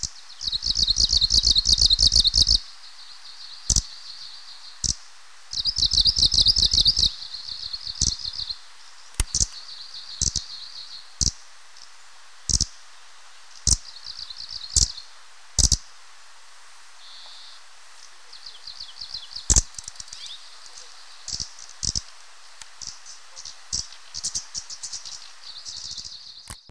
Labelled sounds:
Kamchatka Leaf Warbler (Phylloscopus examinandus)